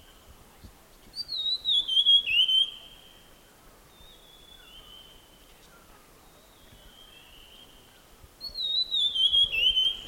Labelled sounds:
Beautiful Sibia (Heterophasia pulchella)